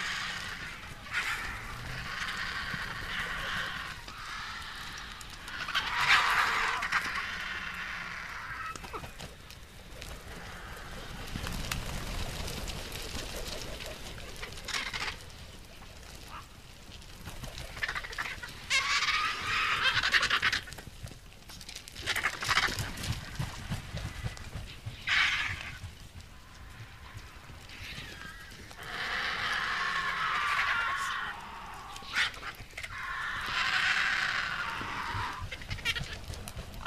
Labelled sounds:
Griffon Vulture (Gyps fulvus)
- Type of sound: call